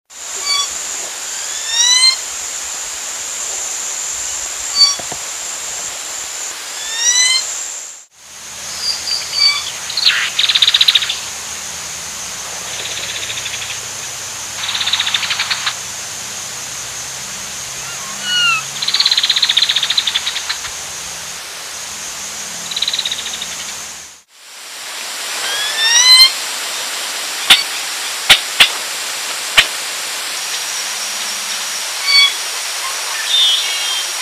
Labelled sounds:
Nicaraguan Grackle (Quiscalus nicaraguensis)
- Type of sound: call, mixed calls
- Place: Tipitapa, between large lakes., Nicaragua
- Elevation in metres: 0
- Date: 2006-07-15 07:00